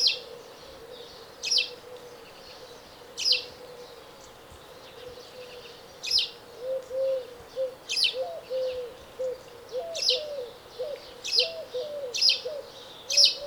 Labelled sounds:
Spanish Sparrow (Passer hispaniolensis)
- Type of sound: song